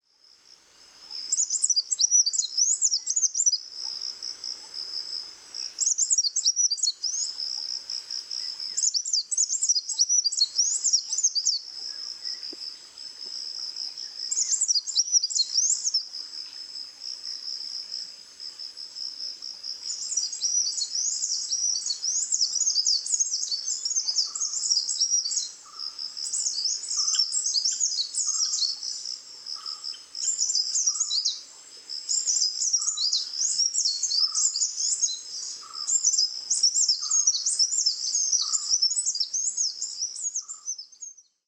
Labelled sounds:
Crimson-backed Sunbird (Leptocoma minima)
- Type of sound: song
- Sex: male
- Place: Kannur (near Aralam), Kerala, India
- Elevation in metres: 100
- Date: 2023-03-11 09:00